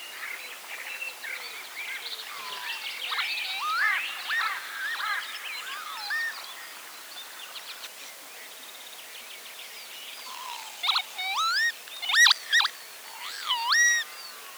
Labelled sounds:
Northern Lapwing (Vanellus vanellus)